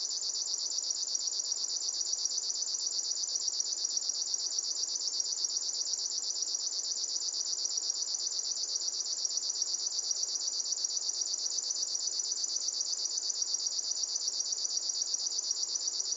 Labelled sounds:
River Warbler (Locustella fluviatilis)
- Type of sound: song